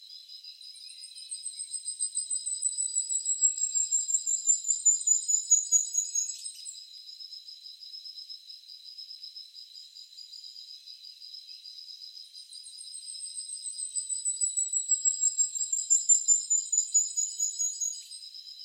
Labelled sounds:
Indigo Flowerpiercer (Diglossa indigotica)
- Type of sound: song
- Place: Las Tangaras, Choco, Colombia
- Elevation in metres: 1700
- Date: 2017-01-10 08:30